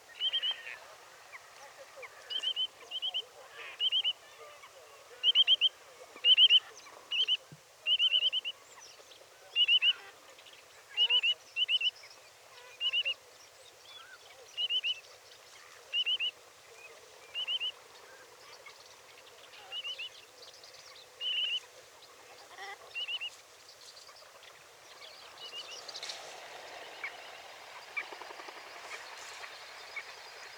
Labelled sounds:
Terek Sandpiper (Xenus cinereus)
- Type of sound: flight call
- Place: Tsagaan Burgaasanii Hüryee, Zereg, Khovd, Mongolia
- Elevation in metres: 1100
- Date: 2022-09-02 17:30